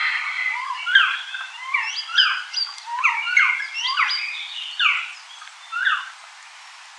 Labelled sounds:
Black Woodpecker (Dryocopus martius)
- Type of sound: duet
- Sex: female, male
- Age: adult
- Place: Neustadt bei Coburg, Oberfranken, Bayern, Germany
- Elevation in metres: 340
- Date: 2022-03-25 18:00